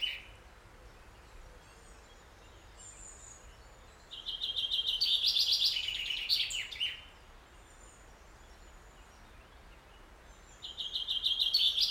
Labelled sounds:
Common Chaffinch (Fringilla coelebs)
- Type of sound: song